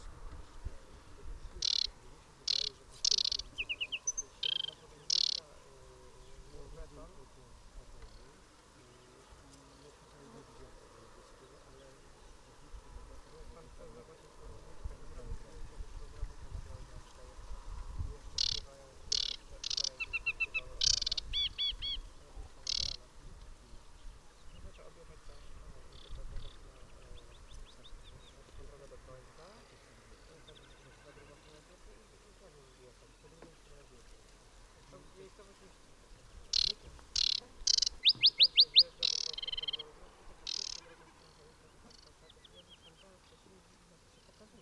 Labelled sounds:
Aquatic Warbler (Acrocephalus paludicola)
- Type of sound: song
- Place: Gmina Trzcianne (near Górnystok), moniecki, podlaskie, Poland
- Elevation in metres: 100
- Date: 2018-05-08 18:30